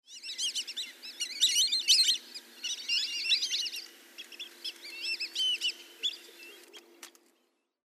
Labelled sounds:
Black-bellied Whistling Duck (Dendrocygna autumnalis)
- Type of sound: call
- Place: Cerron Grande, Chalatenango, El Salvador
- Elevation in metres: 240
- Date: 2013-02-02 10:00